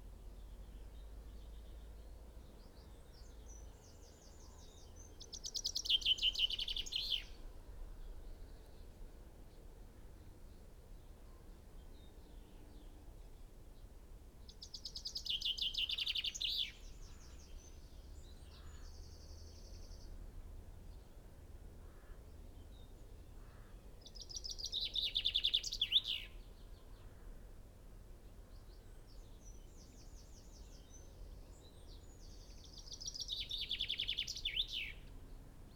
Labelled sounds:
Common Chaffinch (Fringilla coelebs)
- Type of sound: song